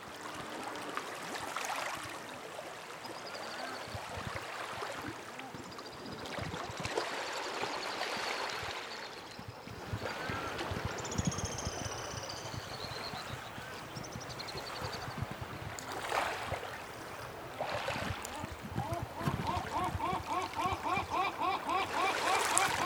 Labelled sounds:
Yellow-footed Gull (Larus livens)
- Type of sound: call